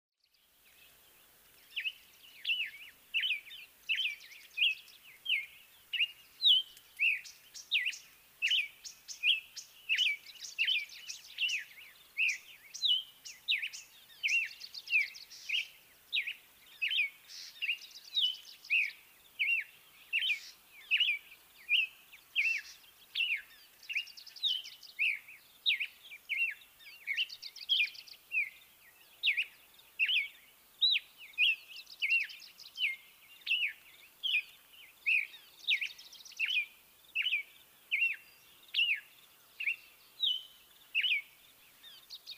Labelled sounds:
Hepatic Tanager (Piranga hepatica)
- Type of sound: song
- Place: Hunter Canyon, Cochise County, Arizona, United States
- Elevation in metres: 1600
- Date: 2019-07-29 05:22